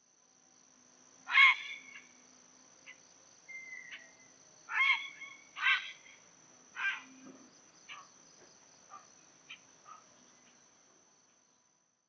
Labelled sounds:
Grey Heron (Ardea cinerea)
- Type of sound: flight call
- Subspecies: jouyi
- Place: Nong Pen (track north), Vientiane Prefecture, Laos
- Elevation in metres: 180
- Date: 2023-11-16 07:15
- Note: 1 of 3 birds calling in flight, after they were flushed from a sand pit